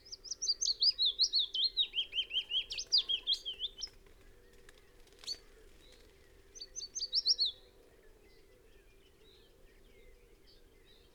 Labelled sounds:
Willow Warbler (Phylloscopus trochilus)
- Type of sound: song